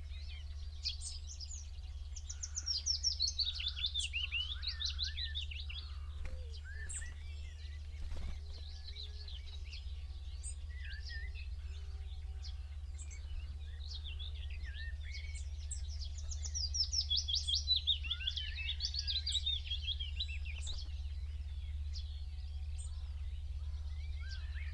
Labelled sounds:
Willow Warbler (Phylloscopus trochilus)